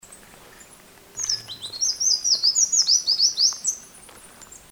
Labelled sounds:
Golden-fronted Whitestart (Myioborus ornatus)
- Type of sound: song
- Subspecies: chrysops
- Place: Planada de las Diglossas, Colombia
- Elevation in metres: 2000
- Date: 2021-03-21 09:00